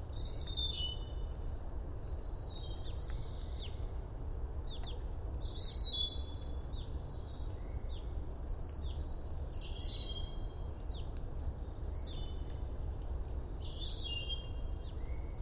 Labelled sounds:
Russet Nightingale-Thrush (Catharus occidentalis)
- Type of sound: song